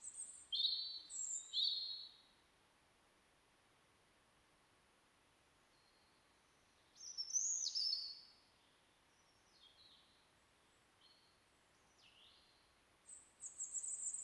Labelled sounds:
European Robin (Erithacus rubecula)
- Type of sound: song